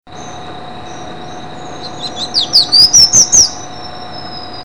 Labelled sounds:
Golden-crowned Warbler (Basileuterus culicivorus)
- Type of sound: song
- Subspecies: hypoleucus
- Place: Araçoiaba da Serra, São Paulo State, Brazil
- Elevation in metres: 600
- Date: 1992-07-01 08:00